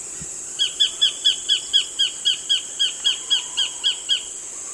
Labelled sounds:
Collared Kingfisher (Todiramphus chloris)
- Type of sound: call
- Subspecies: chloris
- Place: Bogani Nani Wartabone National Park, Sulawesi, Indonesia
- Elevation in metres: 360
- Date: 2013-09-23 16:30